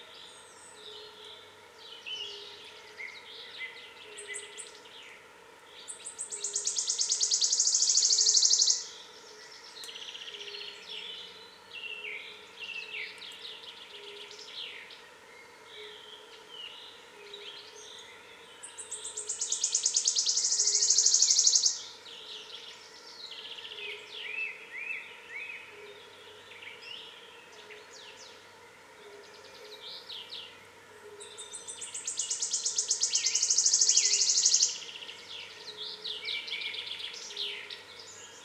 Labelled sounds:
Wood Warbler (Phylloscopus sibilatrix)
- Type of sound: song